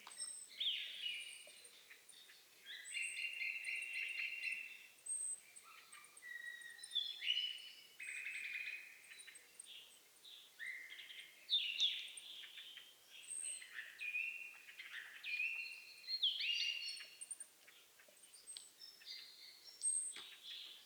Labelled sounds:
Goldcrest (Regulus regulus)
- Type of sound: call